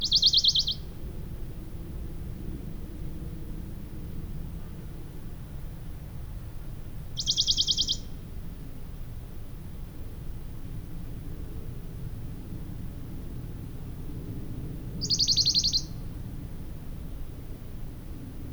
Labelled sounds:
Western Bonelli's Warbler (Phylloscopus bonelli)
- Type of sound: song
- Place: Rovereto, Provincia di Trento, Trentino-Alto Adige, Italy
- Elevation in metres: 500
- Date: 2017-05-26 9:40